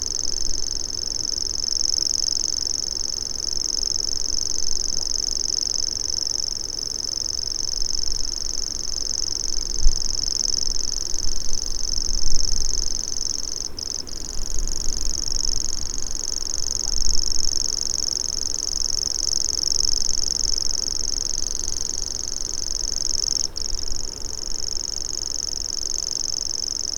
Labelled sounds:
Common Grasshopper Warbler (Locustella naevia)
- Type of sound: song
- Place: Dervaig, Argyll and Bute, Scotland, United Kingdom
- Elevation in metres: 0
- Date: 2011-05-03 05:04